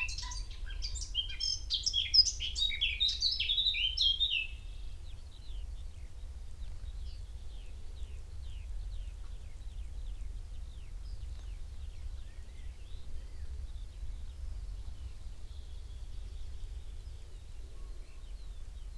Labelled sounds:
Eurasian Blackcap (Sylvia atricapilla)
- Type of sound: song